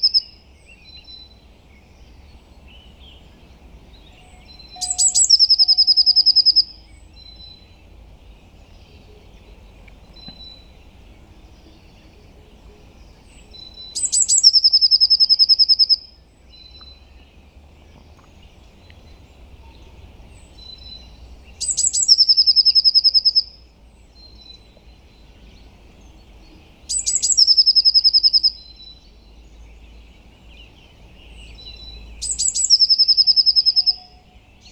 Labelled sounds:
Eurasian Blue Tit (Cyanistes caeruleus)
- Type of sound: song